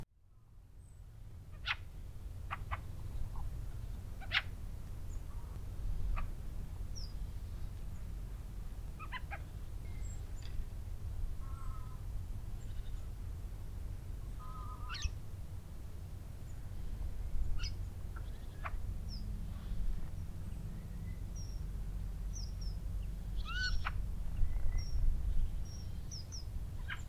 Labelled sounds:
Fieldfare (Turdus pilaris)
- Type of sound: call, flight call
- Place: Kilnsea, East Riding of Yorkshire, England, United Kingdom
- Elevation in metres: 0
- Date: 2021-12-16 13:00
- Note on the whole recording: Spurn Bird Observatory garden. Single bird perched tree top initially. Joined by three others before all four headed north